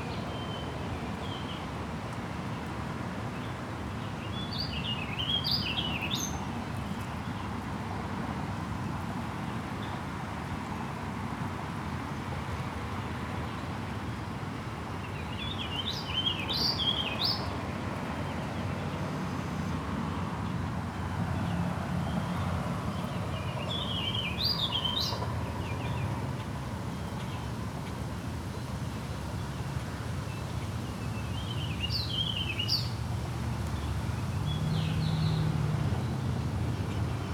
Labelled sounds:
Warbling Vireo (Vireo gilvus)
- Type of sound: song